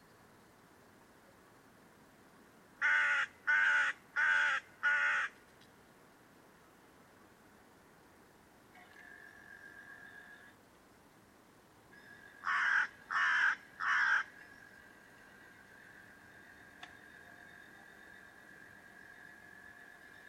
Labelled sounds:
Hooded Crow (Corvus cornix)
- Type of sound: call
- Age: juvenile
- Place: Berlin-Kreuzberg, Germany
- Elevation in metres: 40
- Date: 2022-07-20 08:18
- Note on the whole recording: A Hooded crow (Corvus cornix) calls. Urban enviroment with maple, poplar, basswood and plane trees, and also some bushes and lawns. Feeding place covered with gravel. 25°C, no wind, clear sky. WS853. Gain: 0dB; NR: -6 dB; LPF: No; HPF: No. Bird ID verified by automatic wildlife camera